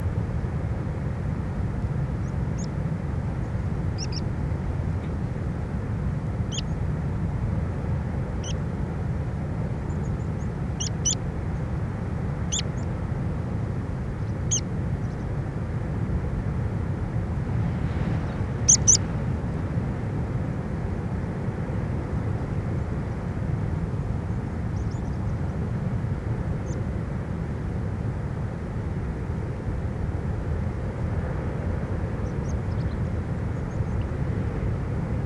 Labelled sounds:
Meadow Pipit (Anthus pratensis)
- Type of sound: flight call
- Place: Tory Island, County Donegal, County Donegal, Ireland
- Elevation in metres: 10
- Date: 2021-09-29 07:00